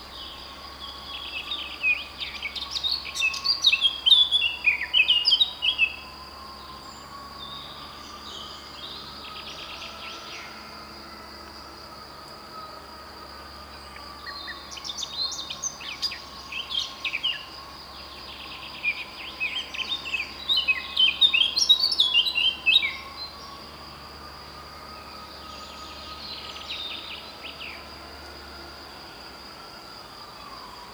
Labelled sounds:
Eurasian Blackcap (Sylvia atricapilla)